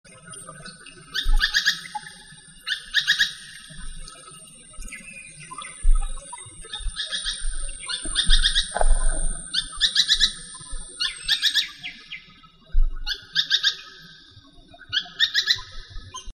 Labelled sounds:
Spix's Spinetail (Synallaxis spixi)
- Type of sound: song
- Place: Sítio Moita, Cláudio, Minas Gerais, Brazil
- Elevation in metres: 800
- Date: 2014-01-04 09:00